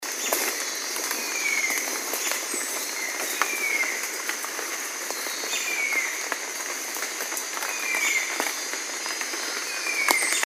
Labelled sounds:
White-crested Spadebill (Platyrinchus platyrhynchos)
- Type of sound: call
- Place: Tapajos National Forest, Bacia 363, Santarém, PA, Brazil
- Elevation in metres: 100
- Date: 2011-01-22 08:03
- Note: Filtered below 290Hz